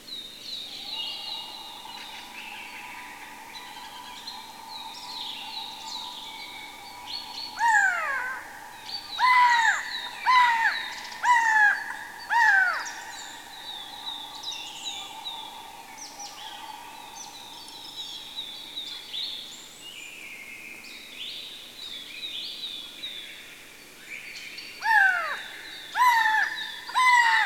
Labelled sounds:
Eurasian Jay (Garrulus glandarius)
- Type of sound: song